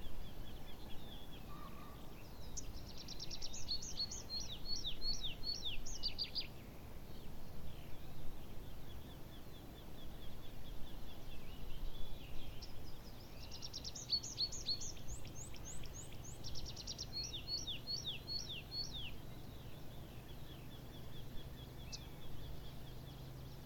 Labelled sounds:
Tree Pipit (Anthus trivialis)
- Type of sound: song